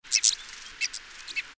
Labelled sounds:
Red Crossbill (Loxia curvirostra)
- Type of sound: call
- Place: Gmina Bukowina Tatrzańska (near Zakopane), tatrzański, małopolskie, Poland
- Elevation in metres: 1000
- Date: 2015-11-15 11:30
- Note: Aggression in concurrence for food - probably bird of Ed cohort to the bird of Ce cohort